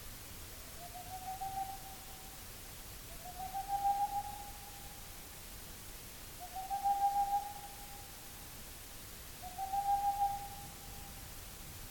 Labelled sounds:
Boreal Owl (Aegolius funereus)
- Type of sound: song